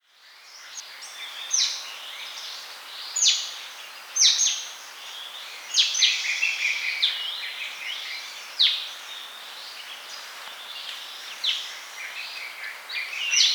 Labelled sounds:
Mountain Bulbul (Ixos mcclellandii)
- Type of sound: call
- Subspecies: loquax
- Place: Chiang Rai HRDI, Huai Chomphu, Mueang Chiang Rai District, Chiang Rai, Thailand
- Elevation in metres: 1535
- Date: 2023-12-24 08:59